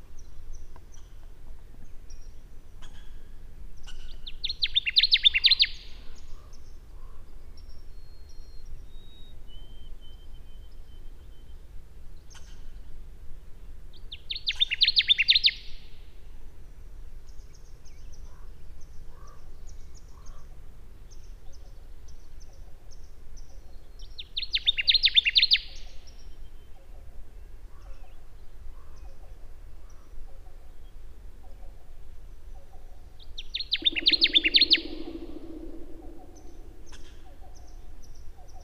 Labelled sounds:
Connecticut Warbler (Oporornis agilis)
- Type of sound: song